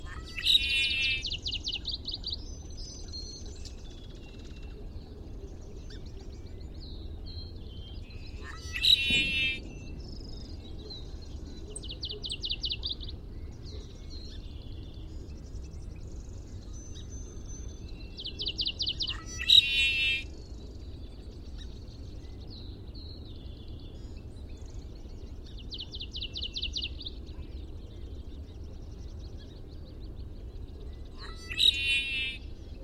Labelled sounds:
Red-winged Blackbird (Agelaius phoeniceus)
- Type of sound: song
- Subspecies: gubernator
- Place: Ciénegas del Lerma, México, Mexico
- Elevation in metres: 2600
- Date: 2015-06-21 08:30
- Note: a adult male